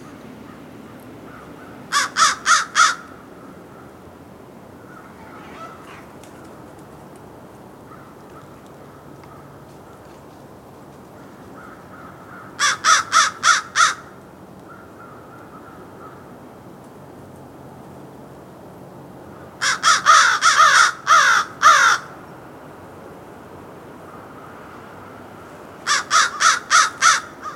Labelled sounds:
American Crow (Corvus brachyrhynchos)
- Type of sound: call